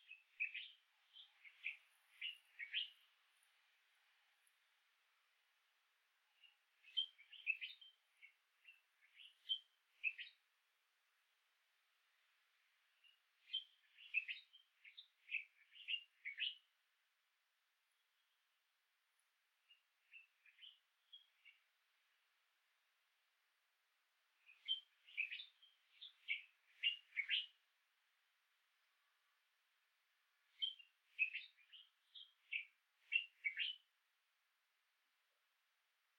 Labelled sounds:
Common Bulbul (Pycnonotus barbatus)
- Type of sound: song